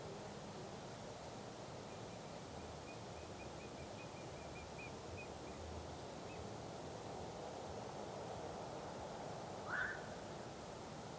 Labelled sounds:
Eurasian Dotterel (Charadrius morinellus)
- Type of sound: nocturnal flight call
- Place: Bolquère, Pyrénées-Orientales, Occitanie, France
- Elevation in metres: 1700
- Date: 2021-08-25 00:30